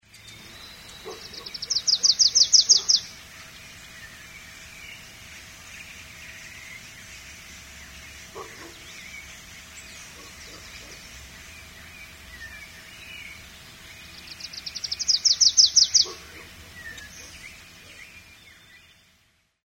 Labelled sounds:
Slate-throated Whitestart (Myioborus miniatus)
- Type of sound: song
- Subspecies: connectens
- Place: Las Cumbres, Guatemala
- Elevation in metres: 1700
- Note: Pine-oak forest. Residential